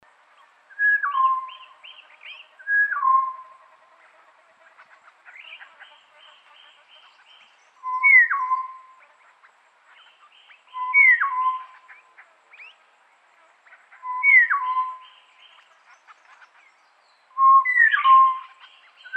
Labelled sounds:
East Coast Boubou (Laniarius sublacteus)
- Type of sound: song
- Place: Arabuko-Sokoke Forest, Kenya
- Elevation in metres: 60
- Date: 2018-12-03 11:28